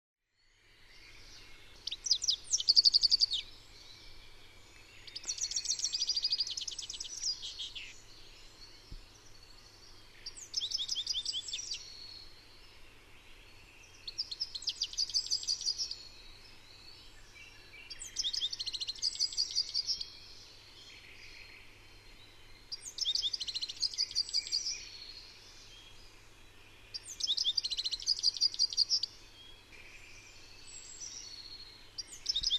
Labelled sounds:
European Goldfinch (Carduelis carduelis)
- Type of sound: song
- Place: Sharyn river hunting cabins, Kazakhstan
- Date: 2023-05-19 05:15